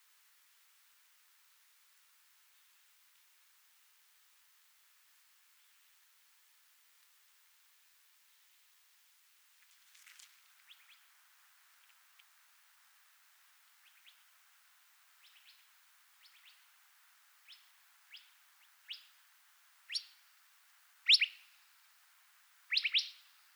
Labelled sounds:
Curve-billed Thrasher (Toxostoma curvirostre)